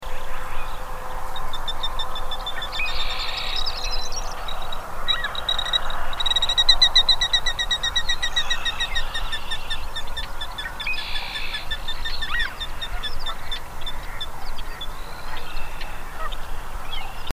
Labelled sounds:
Killdeer (Charadrius vociferus)
- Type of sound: call
- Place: Humboldt, SK, Canada
- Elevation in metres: 550
- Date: 2013-05-04 06:58